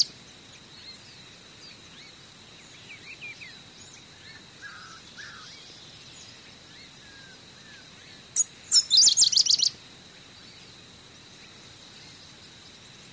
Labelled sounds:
Pale-headed Brushfinch (Atlapetes pallidiceps)
- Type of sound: song